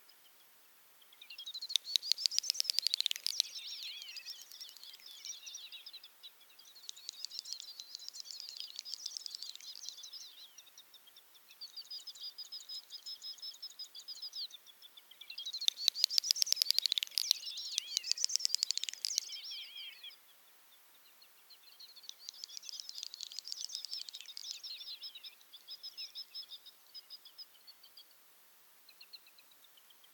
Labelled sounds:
Great Snipe (Gallinago media)
- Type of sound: song